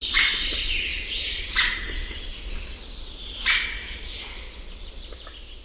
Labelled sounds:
Eurasian Three-toed Woodpecker (Picoides tridactylus)
- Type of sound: call
- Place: Tikkamäki, Muurame, Central Finland, Finland
- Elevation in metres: 140
- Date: 2007-04-16 07:00